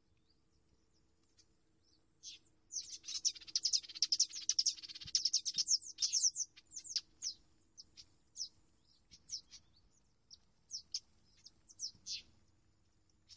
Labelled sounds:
Black-headed Weaver (Ploceus melanocephalus)